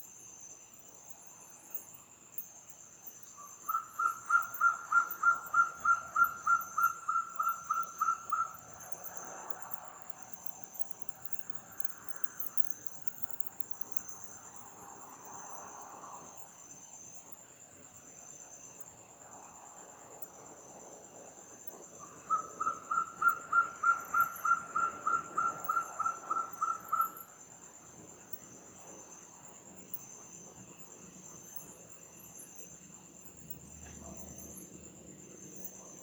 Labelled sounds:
Ferruginous Pygmy Owl (Glaucidium brasilianum)
- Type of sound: song